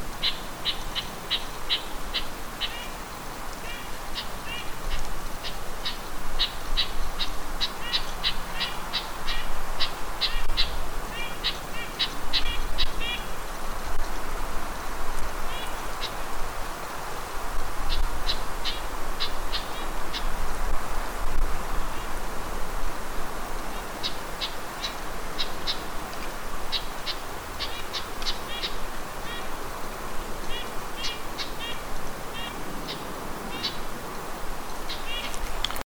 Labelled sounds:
Red-breasted Nuthatch (Sitta canadensis)
- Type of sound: call